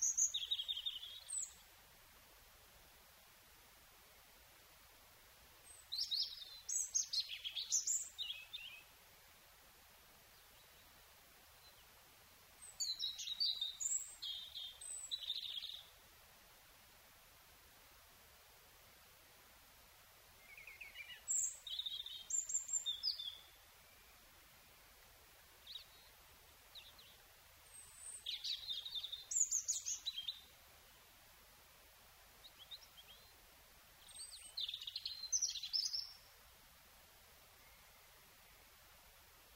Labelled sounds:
European Robin (Erithacus rubecula)
- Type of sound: song